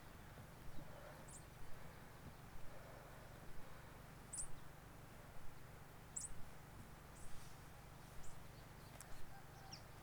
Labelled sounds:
Scarlet-bellied Mountain Tanager (Anisognathus igniventris)
- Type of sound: call
- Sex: male
- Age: adult
- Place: Reserva Guaquira, Vereda Pueblo Nuevo, Ubaque, Cundinamarca, Colombia
- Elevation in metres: 2800
- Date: 2020-01-06 07:30
- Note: Male heard on forest edge of high andean forest foraging within early succesional habitat